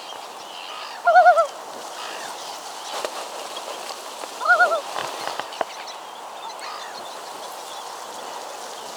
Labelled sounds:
Common Loon (Gavia immer)
- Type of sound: alarm call, call, song, tremelo
- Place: Northeastern Region, Iceland
- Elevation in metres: 40
- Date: 2018-07-27 07:00